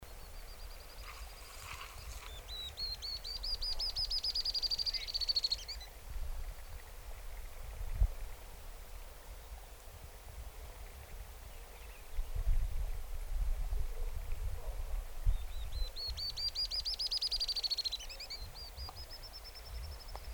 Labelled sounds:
Itatiaia Spinetail (Asthenes moreirae)
- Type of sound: song
- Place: Puente antes del Puesto de Avanzada (Agulhas negras), Planalto, PN Itatiaia, Rio de Janeiro, Brazil
- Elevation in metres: 2305
- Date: 2004-02-20